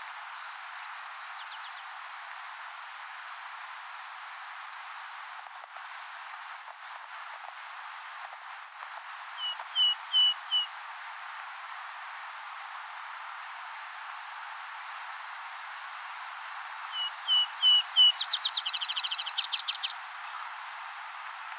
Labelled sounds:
Vesper Sparrow (Pooecetes gramineus)
- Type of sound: song